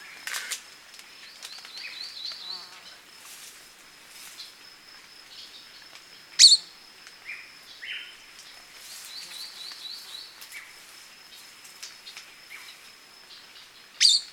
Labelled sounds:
Restinga Tyrannulet (Phylloscartes kronei)
- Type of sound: call